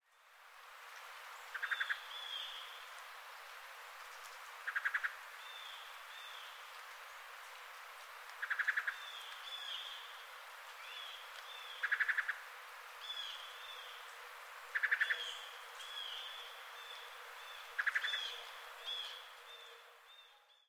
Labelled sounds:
Wood Thrush (Hylocichla mustelina)
- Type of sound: alarm notes
- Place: Sewanee, Franklin County, Tennessee, United States
- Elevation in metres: 580
- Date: 2007-05-03 19:00
- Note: Alarm or scolding notes, with wing-flicking